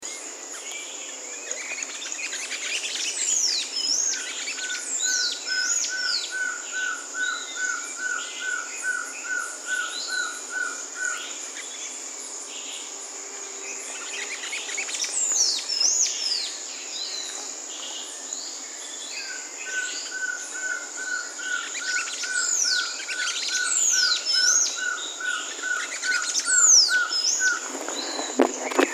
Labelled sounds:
Golden-chevroned Tanager (Thraupis ornata)
- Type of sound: song
- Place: Paraibuna, São Paulo, Brazil
- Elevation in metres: 800
- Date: 2014-12-30 07:30